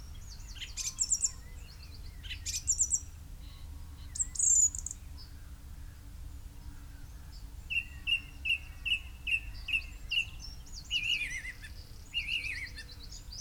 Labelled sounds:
Song Thrush (Turdus philomelos)
- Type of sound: song